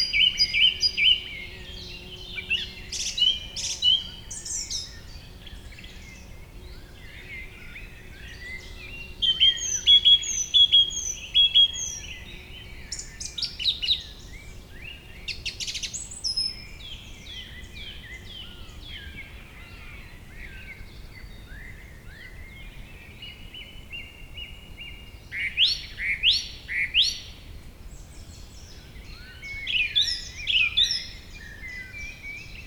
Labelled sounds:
Song Thrush (Turdus philomelos)
- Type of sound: song